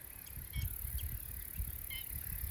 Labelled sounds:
Black-winged Stilt (Himantopus himantopus)
- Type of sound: alarm call, call
- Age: adult
- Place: Great Britain (near Frampton), Lincolnshire, England, United Kingdom
- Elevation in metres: 10
- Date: 2023-07-13 07:30
- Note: Calls from bird with two juveniles nearby